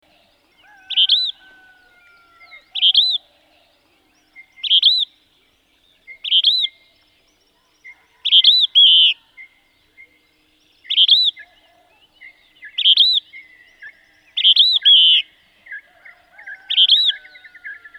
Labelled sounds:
Yellow-bellied Elaenia (Elaenia flavogaster)
- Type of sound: dawn song
- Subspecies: flavogaster
- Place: Pampa de San Lorenzo, Riberalta, Beni, Bolivia
- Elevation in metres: 160
- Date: 2013-08-30 06:10
- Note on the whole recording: natural vocalization; dawn song from an unseen bird in fairly open, grassy cerrado